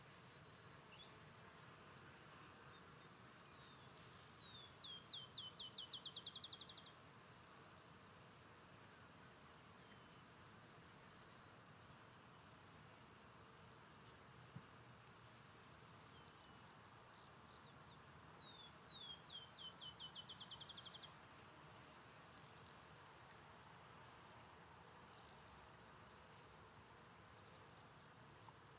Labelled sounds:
Grasshopper Sparrow (Ammodramus savannarum)